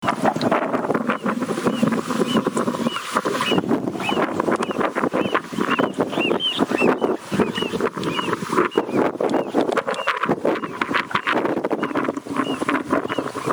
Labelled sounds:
Little Ringed Plover (Charadrius dubius)
- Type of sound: call
- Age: adult
- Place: Pyigyidagun (near Mandalay), Mandalay, Mandalay Region, Myanmar
- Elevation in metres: 70
- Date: 2018-02-20 09:30